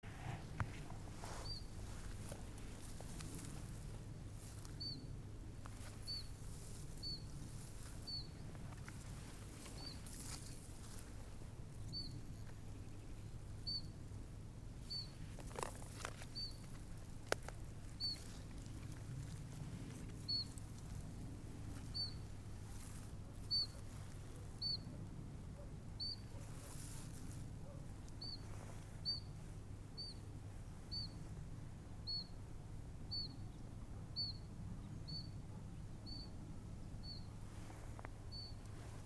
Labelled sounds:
Common Chiffchaff (Phylloscopus collybita)
- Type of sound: call
- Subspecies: tristis
- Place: Novocheboksarsk, gorod Novocheboksarsk, Chuvashia, Russian Federation
- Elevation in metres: 50
- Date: 2013-09-22 08:30